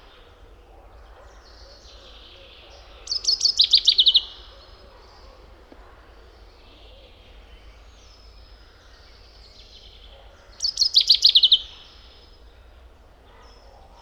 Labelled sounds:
Common Chaffinch (Fringilla coelebs)
- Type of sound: song